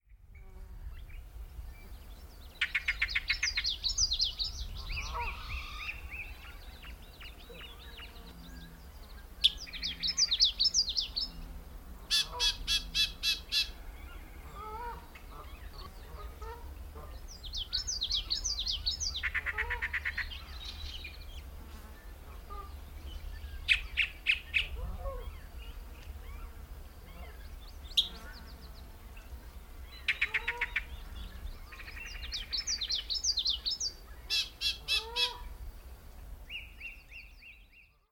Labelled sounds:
Common Yellowthroat (Geothlypis trichas)
- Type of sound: song
- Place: New Mexico (near San Antonio), Socorro County, New Mexico, United States
- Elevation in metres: 1400
- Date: 2017-05-07 08:30
- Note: Common Yellowthroat singing from a shrubby riparian area bordering a floodplain. It was almost like the chat was responding to the warbler song